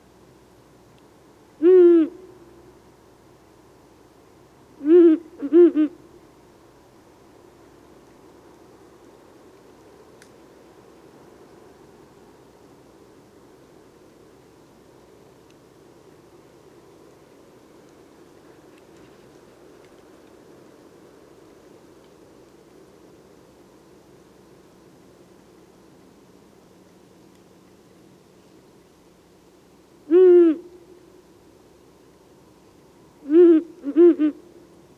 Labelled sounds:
Ural Owl (Strix uralensis)
- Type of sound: song
- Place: Lejasciema pagasts, Latvia
- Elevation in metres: 120
- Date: 2008-04-15 23:24